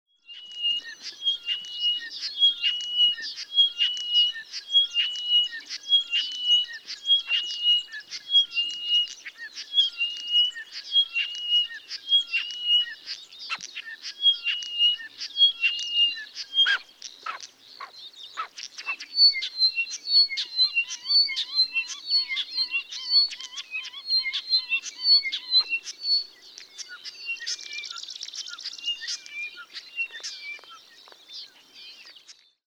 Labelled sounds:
Black-lored Cisticola (Cisticola nigriloris)